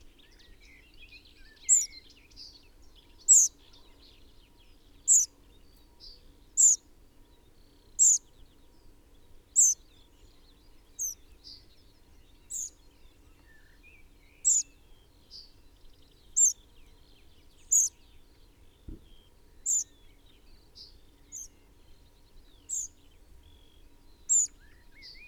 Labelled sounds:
Eurasian Wren (Troglodytes troglodytes)